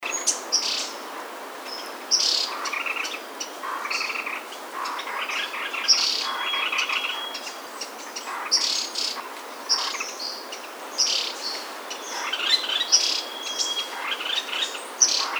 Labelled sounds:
Black-crowned Fulvetta (Schoeniparus klossi)
- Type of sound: call
- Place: Trail to Mt Bidoup peak, Dalat, Vietnam
- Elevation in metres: 2100
- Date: 2014-03-05 13:16
- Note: A small group feeding low in quite dense montane forest. Same birds as on XC175799, XC175800, XC175801. [This track has been edited to remove other loud vocalisations of other species]